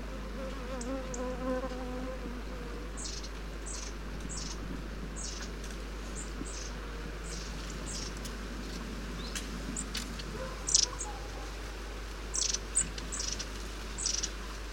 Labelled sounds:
Long-tailed Tit (Aegithalos caudatus)
- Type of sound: call